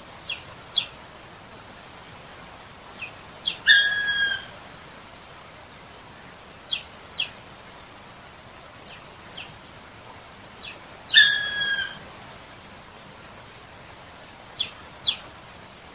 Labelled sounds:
Black Woodpecker (Dryocopus martius)